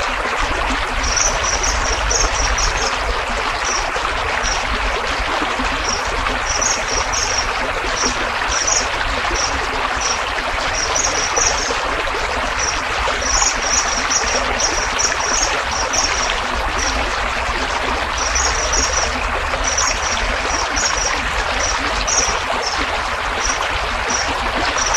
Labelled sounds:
Common Kingfisher (Alcedo atthis)
- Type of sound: call